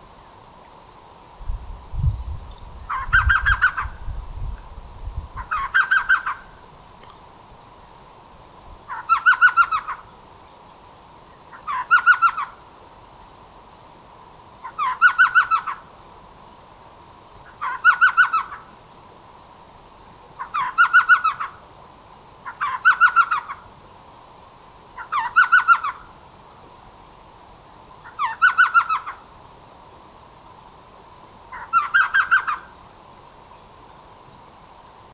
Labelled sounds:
Elf Owl (Micrathene whitneyi)
- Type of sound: song